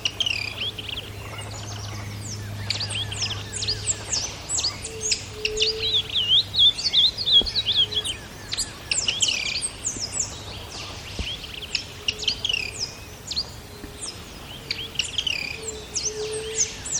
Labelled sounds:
Pearly-vented Tody-Tyrant (Hemitriccus margaritaceiventer)
- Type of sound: song